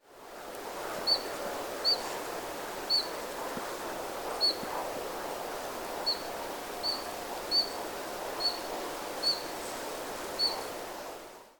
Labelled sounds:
Common Chiffchaff (Phylloscopus collybita)
- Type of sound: call
- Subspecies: tristis
- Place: Bläsinge, Mörbylånga Municipality, Kalmar län, Sweden
- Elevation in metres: 0
- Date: 2021-10-22 14:00